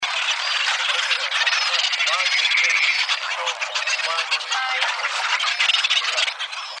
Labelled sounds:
Northern Giant Petrel (Macronectes halli)
- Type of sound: call
- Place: South Bay, approx 7 km S, near Kaikoura, South Island, New Zealand
- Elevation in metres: 0
- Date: 2010-03-12 07:10
- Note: Lifted from video. Notes of birds squabbling for chum at stern of boat. Listen for high rasp at about 2 sec